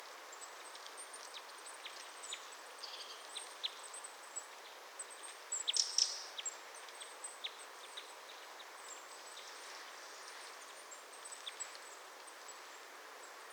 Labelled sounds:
Red Crossbill (Loxia curvirostra)
- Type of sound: flight call
- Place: Saint-Léger-en-Yvelines, Yvelines, Île-de-France, France
- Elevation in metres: 130
- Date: 2021-01-24 08:30